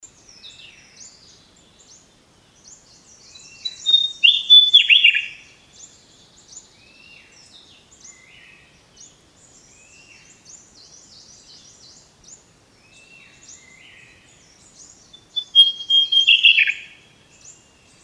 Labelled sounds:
Grey-bellied Tesia (Tesia cyaniventer)
- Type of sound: song
- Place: Lama Camp, Eaglenest, Arunachal Pradesh, India
- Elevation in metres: 2400
- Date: 2017-05-11 06:30